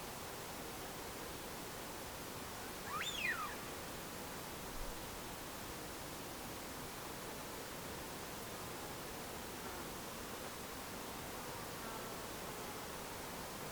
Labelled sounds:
Eurasian Wigeon (Mareca penelope)
- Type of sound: song